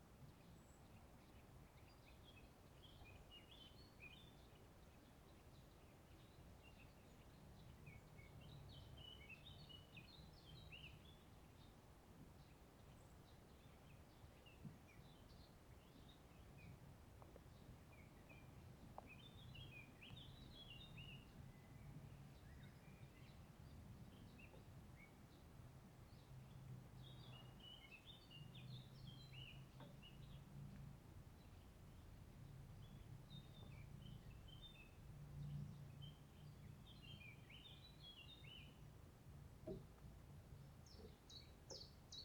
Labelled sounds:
Common Chiffchaff (Phylloscopus collybita)